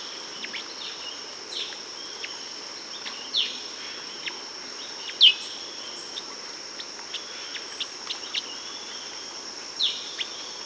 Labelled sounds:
Black-headed Bulbul (Brachypodius melanocephalos)
- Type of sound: call